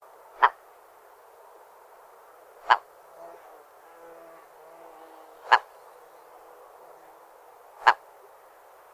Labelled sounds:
Willow Ptarmigan (Lagopus lagopus)
- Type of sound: call
- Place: Kiilopää, Saariselkä, Inari, Lapland, Finland
- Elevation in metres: 300
- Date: 2012-06-03 07:00